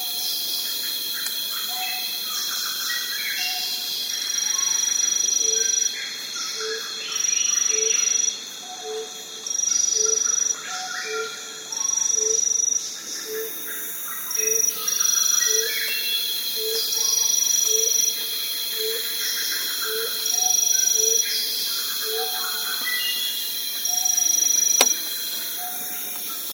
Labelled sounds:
Fiery-breasted Bushshrike (Malaconotus cruentus)
- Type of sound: call